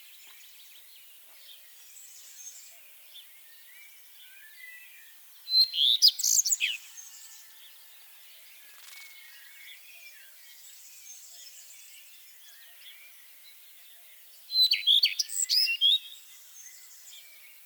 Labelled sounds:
Common Redstart (Phoenicurus phoenicurus)
- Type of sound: song